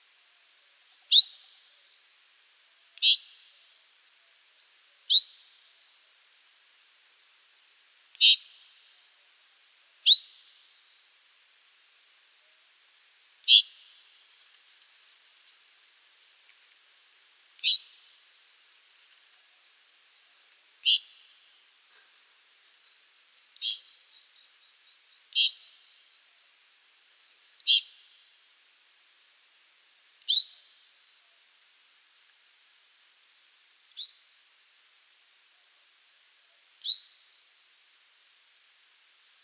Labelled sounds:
Hooded Oriole (Icterus cucullatus)
- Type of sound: call